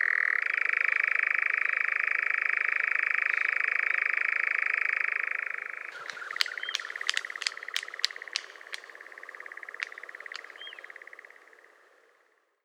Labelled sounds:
European Nightjar (Caprimulgus europaeus)